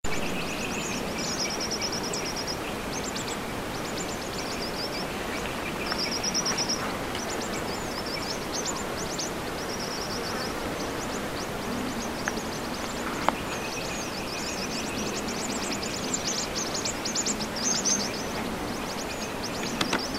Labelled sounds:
Turquoise Parrot (Neophema pulchella)
- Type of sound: call
- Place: Woolshed Flat, Cocopara National Park, NSW, Australia
- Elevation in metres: 240
- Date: 2015-02-04 08:00